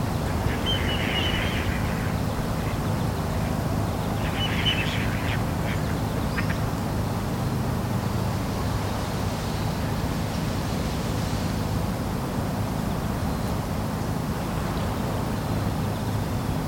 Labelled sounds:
Mallard (Anas platyrhynchos)
- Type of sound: call
- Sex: male
- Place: Hawk Rise Sanctuary (near Linden), Union County, New Jersey, United States
- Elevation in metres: 0
- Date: 2020-11-11 07:00
- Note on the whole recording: Pond in Hardwood Forest